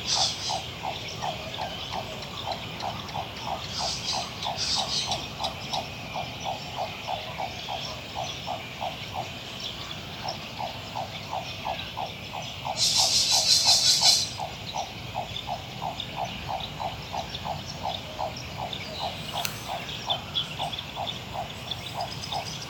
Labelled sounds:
Large-tailed Nightjar (Caprimulgus macrurus)
- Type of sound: call